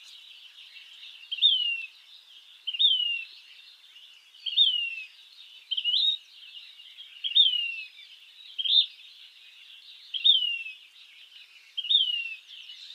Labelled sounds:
Say's Phoebe (Sayornis saya)
- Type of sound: dawn song